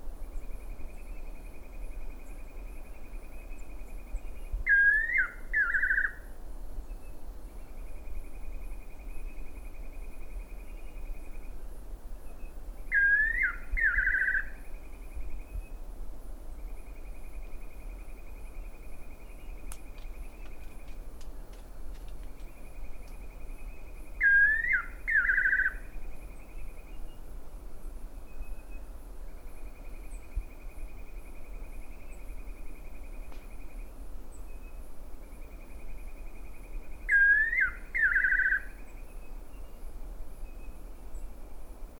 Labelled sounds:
Black-shouldered Nightjar (Caprimulgus nigriscapularis)
- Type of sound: song